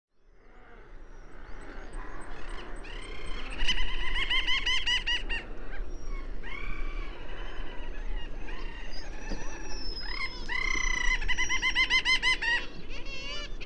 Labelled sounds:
Little Auk (Alle alle)
- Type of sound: call, song
- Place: Svalbard, Norway
- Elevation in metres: 20
- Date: 2007-07-08